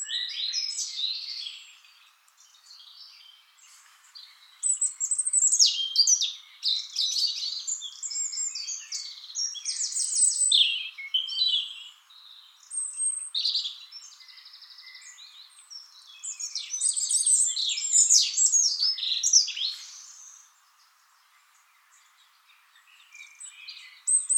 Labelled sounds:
European Robin (Erithacus rubecula)